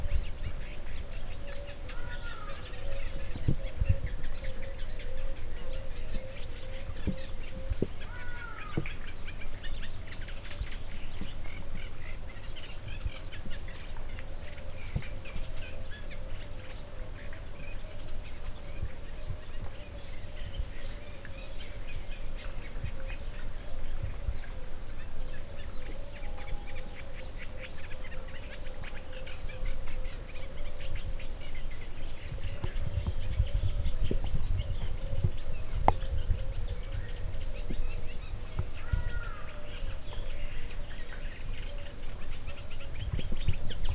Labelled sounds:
Eurasian Reed Warbler (Acrocephalus scirpaceus)
- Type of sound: song
- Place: Abu, Formosa, Bijagós Archipelago, Guinea-Bissau
- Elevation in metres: 10
- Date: 2018-12-05 08:00
- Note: Acrocephalus scirpaceus/baetaticus